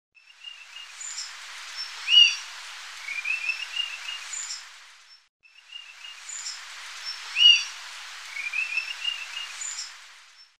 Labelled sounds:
Smoke-colored Pewee (Contopus fumigatus)
- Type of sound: dawn song, song
- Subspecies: zarumae
- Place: Pichincha: Mindo area, Ecuador
- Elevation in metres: 1600